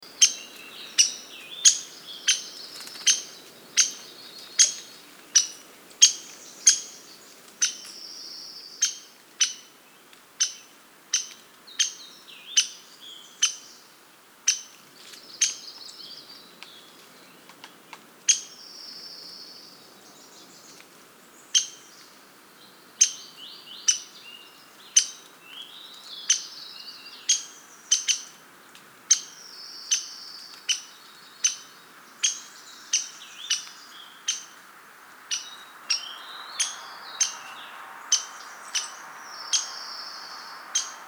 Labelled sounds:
Downy Woodpecker (Dryobates pubescens)
- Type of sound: call
- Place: Kincaid Park, Anchorage, Alaska, United States
- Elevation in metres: 70
- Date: 2015-05-27 08:59